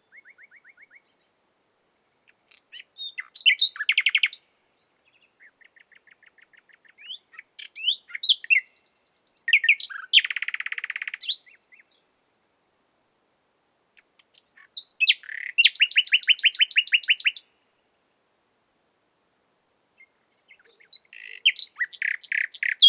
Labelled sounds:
Common Nightingale (Luscinia megarhynchos)
- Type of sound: song